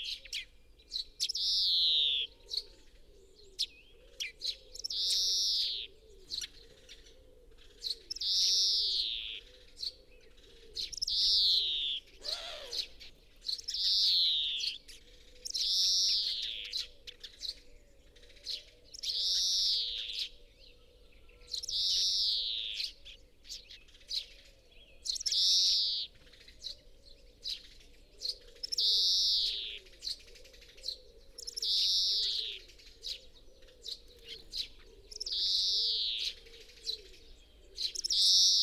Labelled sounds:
European Greenfinch (Chloris chloris)
- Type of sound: call